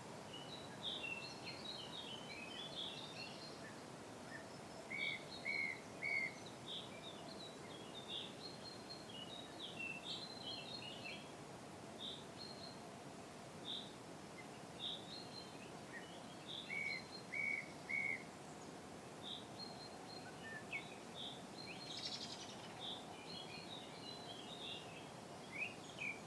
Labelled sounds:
Common Chaffinch (Fringilla coelebs)
- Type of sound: call